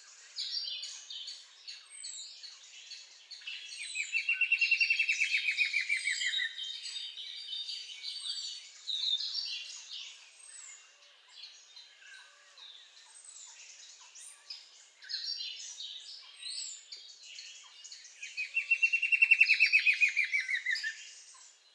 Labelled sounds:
Ivory-billed Woodcreeper (Xiphorhynchus flavigaster)
- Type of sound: song